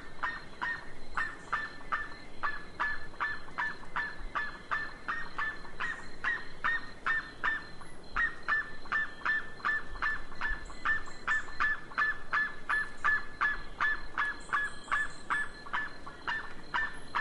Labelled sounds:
Cauca Guan (Penelope perspicax)
- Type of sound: call